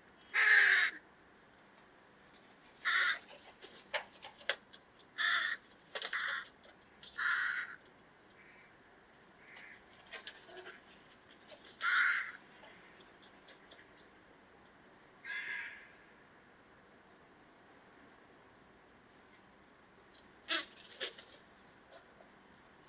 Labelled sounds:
Hooded Crow (Corvus cornix)